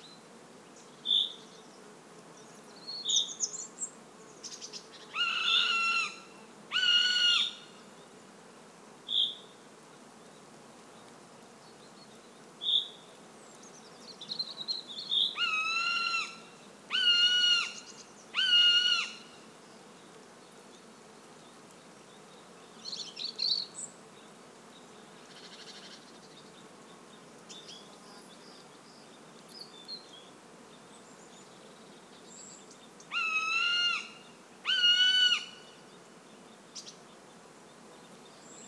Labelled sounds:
Common Buzzard (Buteo buteo)
- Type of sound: begging call